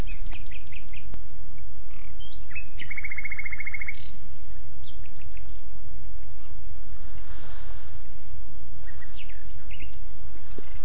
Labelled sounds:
Common Nightingale (Luscinia megarhynchos)
- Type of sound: song
- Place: La Teste-de-Buch, Gironde, Aquitaine, France
- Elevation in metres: 0
- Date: 2014-04-13 10:00